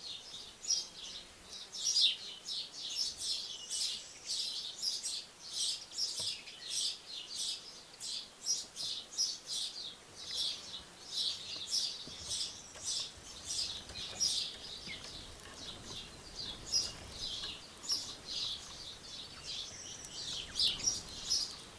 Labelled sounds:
House Sparrow (Passer domesticus)